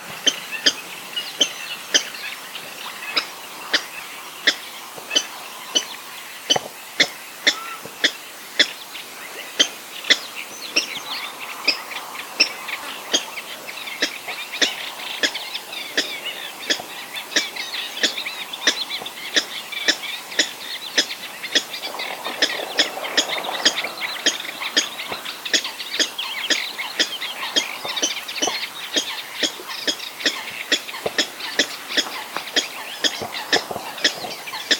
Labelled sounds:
Water Rail (Rallus aquaticus)
- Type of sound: song
- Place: Saint-Nazaire-de-Pézan, Hérault, Occitanie, France
- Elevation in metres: 0
- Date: 2017-05-03 22:00